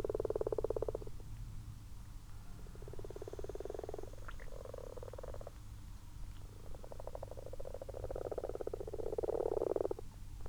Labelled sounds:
Common Frog (Rana temporaria)
- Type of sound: advertisement call